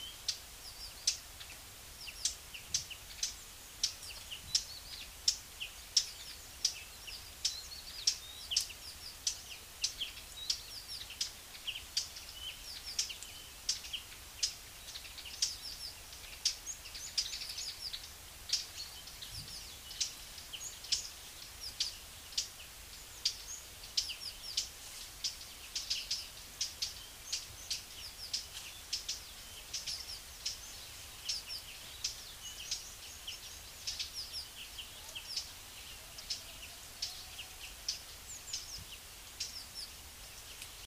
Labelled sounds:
Eurasian Blackcap (Sylvia atricapilla)
- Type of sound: call